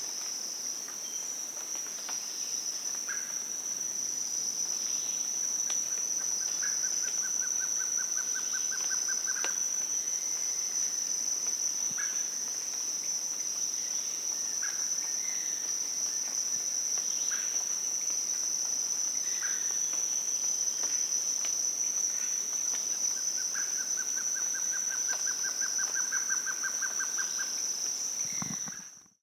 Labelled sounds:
Guianan Trogon (Trogon violaceus)
- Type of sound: song